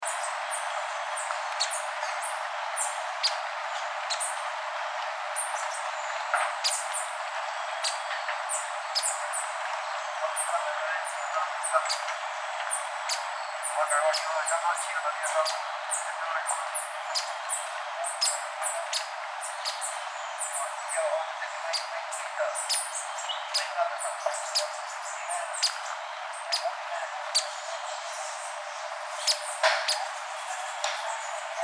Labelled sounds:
Green-crowned Brilliant (Heliodoxa jacula)
- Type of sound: call
- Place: Pichincha, Ecuador
- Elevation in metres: 170
- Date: 2014-07-02 10:30